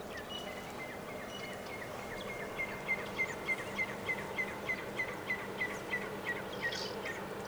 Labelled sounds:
Grey Francolin (Ortygornis pondicerianus)
- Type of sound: call
- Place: Al Wathba Wetland Reserve, United Arab Emirates
- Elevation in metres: 20
- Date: 2012-12-11 18:00
- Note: Not modified. At Al Whatba Wetland Reserve, at sunset